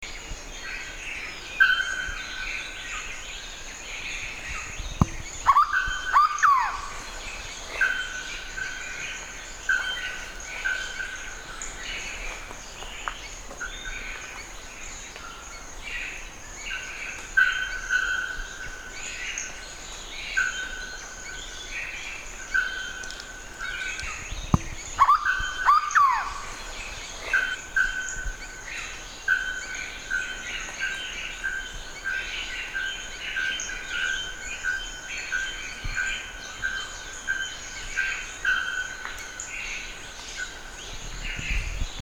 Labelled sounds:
Hooded Berryeater (Carpornis cucullata)
- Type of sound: song
- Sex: male
- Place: Brazil São Luiz do Paraitinga, São Paulo, Brazil
- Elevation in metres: 1000
- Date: 2011-11-03 07:30